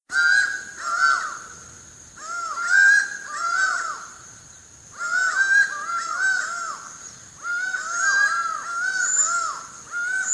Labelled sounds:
Laughing Falcon (Herpetotheres cachinnans)
- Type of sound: song
- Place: Rancho Ania, Provincia de Guanacaste, Costa Rica
- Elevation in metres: 150
- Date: 2015-12-27 08:00